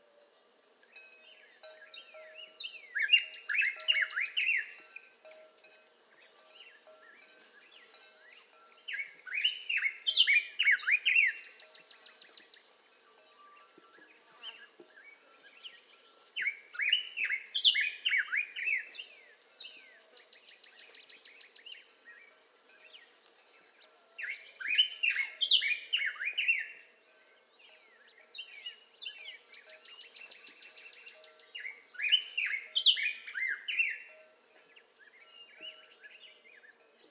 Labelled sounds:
Yellow Grosbeak (Pheucticus chrysopeplus)